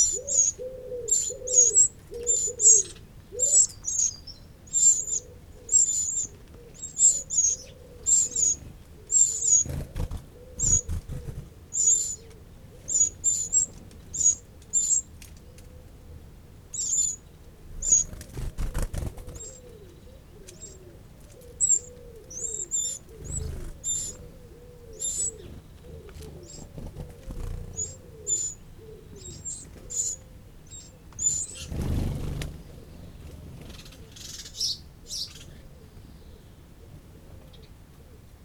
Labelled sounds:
Eurasian Wren (Troglodytes troglodytes)
- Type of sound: call